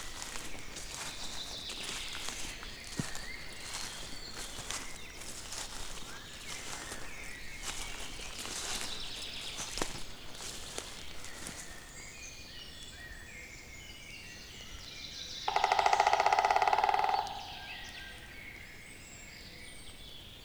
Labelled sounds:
White-backed Woodpecker (Dendrocopos leucotos)
- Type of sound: drumming